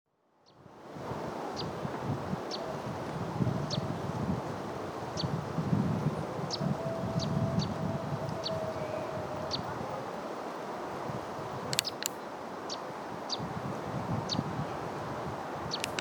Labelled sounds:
Tickell's Leaf Warbler (Phylloscopus affinis)
- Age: adult
- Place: Namti Grasslands, India
- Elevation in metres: 1600
- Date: 2020-12-27 13:11